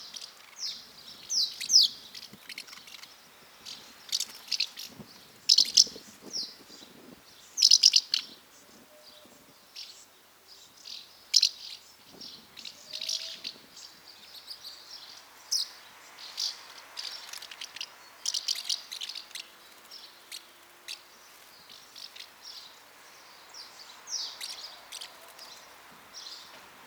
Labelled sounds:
Common House Martin (Delichon urbicum)
- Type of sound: alarm call, call, flight call, subsong
- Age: adult
- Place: Arrondissement de Lons-le-Saunier (near Bletterans), Jura, Bourgogne-Franche-Comté, France
- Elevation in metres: 200
- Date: 2023-05-27